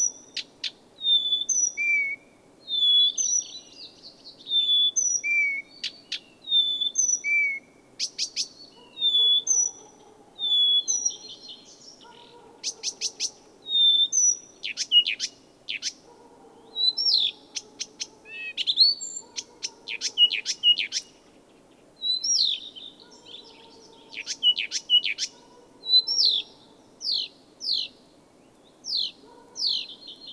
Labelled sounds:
Blyth's Reed Warbler (Acrocephalus dumetorum)